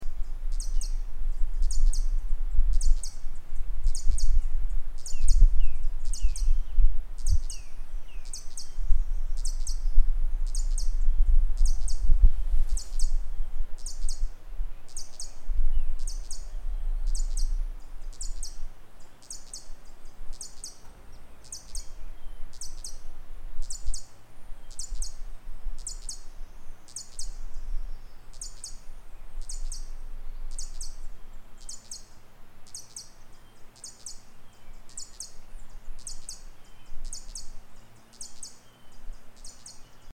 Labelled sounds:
Lesser Violetear (Colibri cyanotus)
- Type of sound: call
- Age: adult
- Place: PaSos B09, Colombia
- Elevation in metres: 2300
- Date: 2023-01-06 08:30